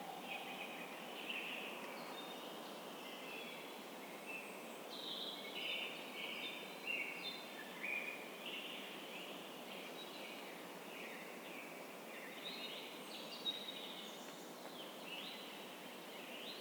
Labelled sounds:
Tawny Owl (Strix aluco)
- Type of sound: song